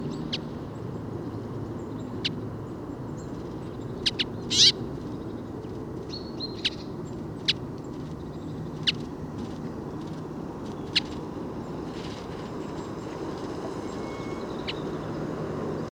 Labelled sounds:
Brambling (Fringilla montifringilla)
- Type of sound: flight call
- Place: Forêt de Fontainebleau (near Fontainebleau), Seine-et-Marne, Île-de-France, France
- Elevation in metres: 150
- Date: 2019-10-12 10:53